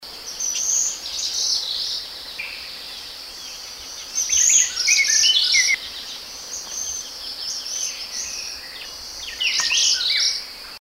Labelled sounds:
Mountain Robin-Chat (Cossypha isabellae)
- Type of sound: song
- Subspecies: batesi
- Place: Mount Oku, Bamenda Highlands, Cameroon
- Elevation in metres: 2300
- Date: 2012-04-05
- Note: singing in a bamboo grove